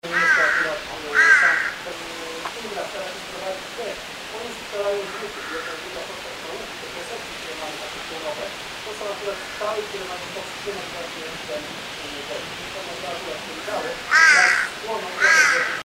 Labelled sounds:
Eastern Jungle Crow (Corvus levaillantii)
- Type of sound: call
- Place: Banteay Srei, Siem Reap, Cambodia
- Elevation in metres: 70
- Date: 2013-05-06 10:00